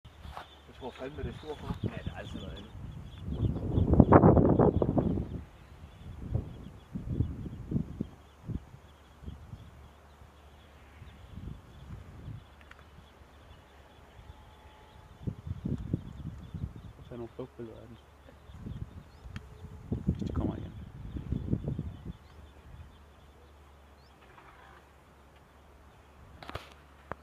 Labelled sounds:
Parrot Crossbill (Loxia pytyopsittacus)
- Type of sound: flight call
- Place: Hals, Aalborg Municipality, North Denmark Region, Denmark
- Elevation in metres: 3
- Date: 2017-10-07 09:30